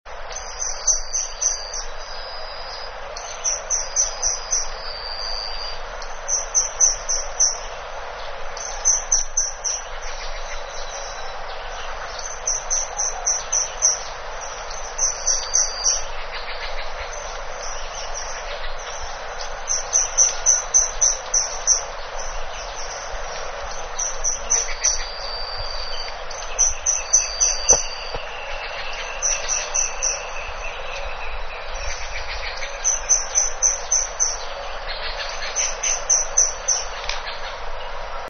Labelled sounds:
White-chinned Sapphire (Chlorestes cyanus)
- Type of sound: song
- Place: Frecheirinha, Brazil
- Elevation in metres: 850
- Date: 2013-05-18 06:00
- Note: Lowcut at 200Hz to reduce noise